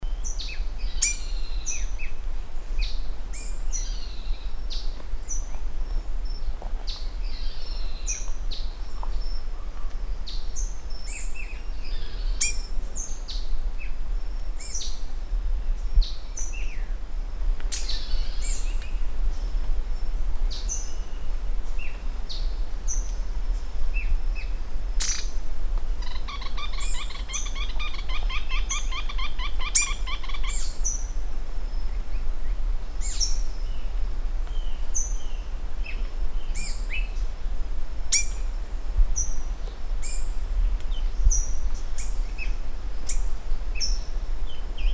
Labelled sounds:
Black-throated Grosbeak (Saltator fuliginosus)
- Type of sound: call
- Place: Parque Estadual Intervales, SP, Brazil
- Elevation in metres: 800
- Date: 2008-04-07 12:07